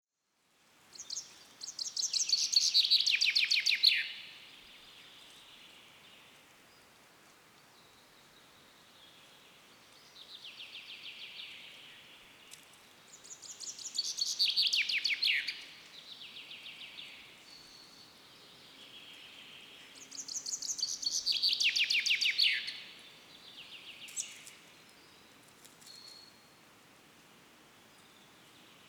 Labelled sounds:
Common Chaffinch (Fringilla coelebs)
- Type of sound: song
- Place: Osii, Irshavs'kyi district, Zakarpattia Oblast, Ukraine
- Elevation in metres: 950
- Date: 2023-05-01 18:30